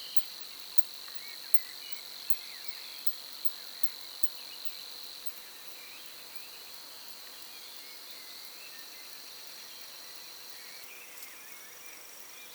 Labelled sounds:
Savi's Warbler (Locustella luscinioides)